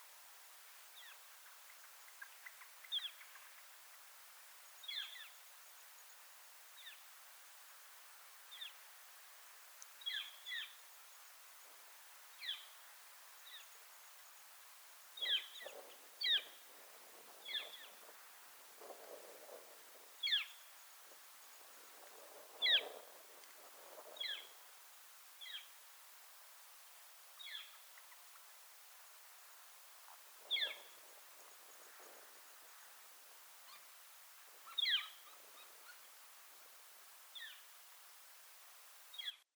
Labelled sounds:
Gilded Flicker (Colaptes chrysoides)
- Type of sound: call